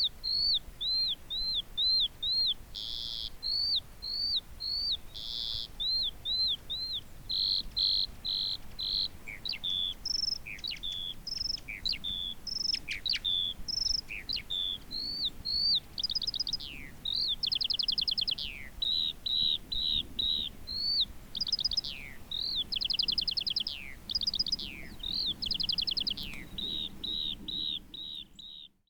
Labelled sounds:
Eurasian Skylark (Alauda arvensis)
- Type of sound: song